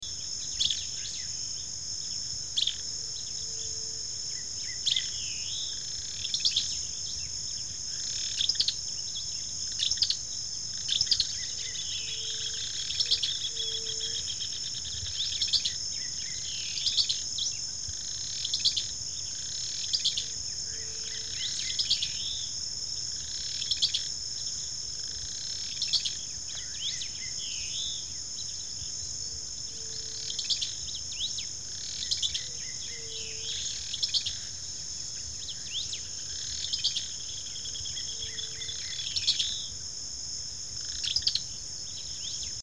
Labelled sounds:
Tawny-crowned Pygmy Tyrant (Euscarthmus meloryphus)
- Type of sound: song
- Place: Parque General San Martín - Parque Escolar-Rural “Enrique Berduc”, La Picada, Entre Ríos, Argentina
- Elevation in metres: 30
- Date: 2003-01-08 06:00